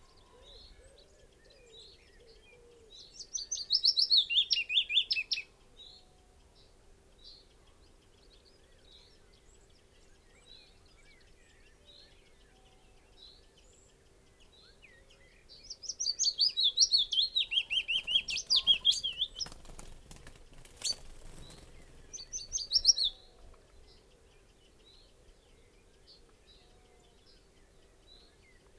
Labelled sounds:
Willow Warbler (Phylloscopus trochilus)
- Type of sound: song